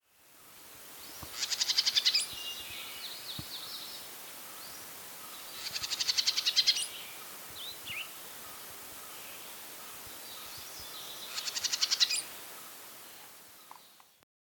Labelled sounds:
Plumbeous Vireo (Vireo plumbeus)
- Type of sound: call
- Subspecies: plumbeus
- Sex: male
- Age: adult
- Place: Rose Canyon, Santa Catalina Mtns, Pima County, Arizona, United States
- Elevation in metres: 2100
- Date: 2022-06-01 05:48
- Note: Harsh chattering calls. Same individual as XC728654